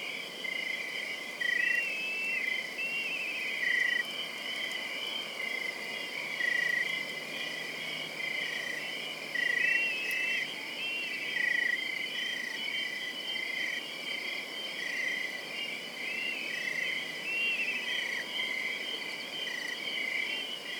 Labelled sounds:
Montane Nightjar (Caprimulgus poliocephalus)
- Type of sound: song